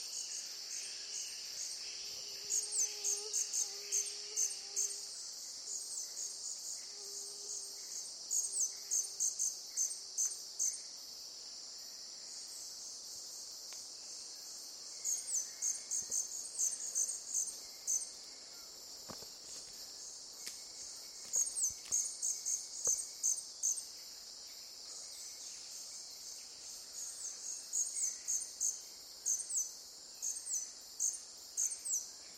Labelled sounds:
Rufous-tailed Hummingbird (Amazilia tzacatl)
- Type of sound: song
- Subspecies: handleyi
- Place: Isla Escudo de Veraguas, Panama
- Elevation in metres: 20
- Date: 2012-05-23 06:00
- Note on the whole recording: Two birds singing from perches